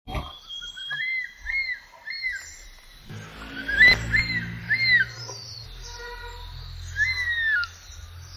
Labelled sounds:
Crested Serpent Eagle (Spilornis cheela)
- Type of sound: song
- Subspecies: cheela
- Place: Lava, Darjeeling, West Bengal, India
- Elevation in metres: 700
- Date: 2003-04-15 11:30